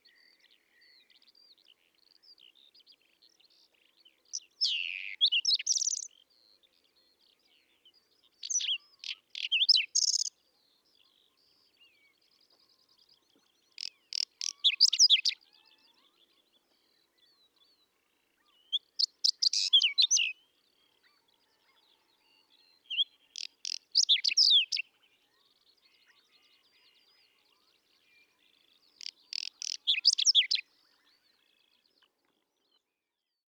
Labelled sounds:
Whinchat (Saxicola rubetra)
- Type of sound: song